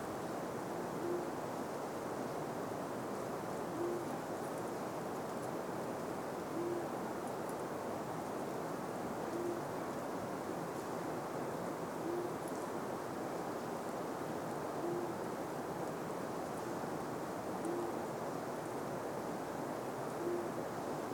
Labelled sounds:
Long-eared Owl (Asio otus)
- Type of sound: song